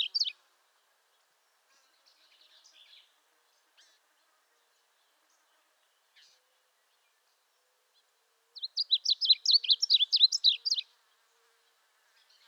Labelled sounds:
Varied Bunting (Passerina versicolor)
- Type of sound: song